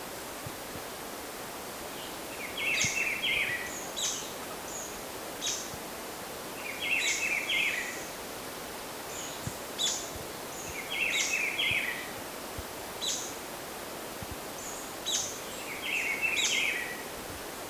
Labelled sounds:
Rufous-browed Peppershrike (Cyclarhis gujanensis)
- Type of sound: song